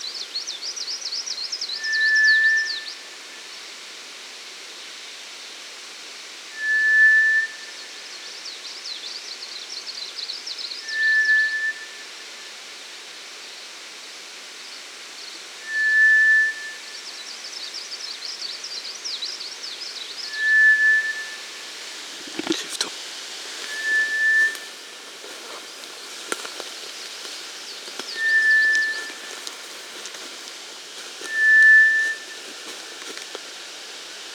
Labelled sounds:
White's Thrush (Zoothera aurea)
- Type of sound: song